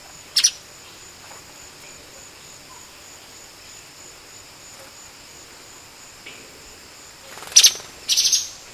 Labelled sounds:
Streaked Spiderhunter (Arachnothera magna)
- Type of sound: call
- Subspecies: pagodarum
- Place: Bukit Tinggi, Bentong, Pahang, Malaysia
- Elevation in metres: 900
- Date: 2013-09-13 09:30